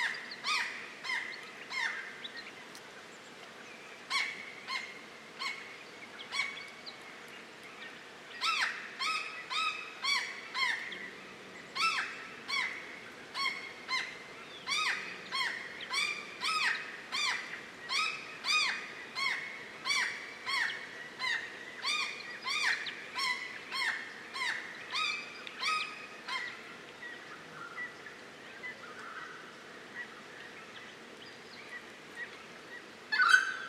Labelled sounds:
Noisy Friarbird (Philemon corniculatus)